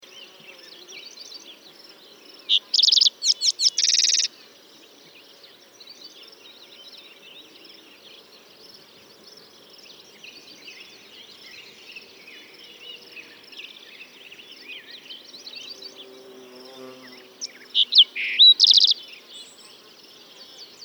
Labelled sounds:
Green-tailed Towhee (Pipilo chlorurus)
- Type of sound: song
- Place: s. Mink Creek Road, Bannock County, Idaho, United States
- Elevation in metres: 1600
- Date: 2015-06-08 08:07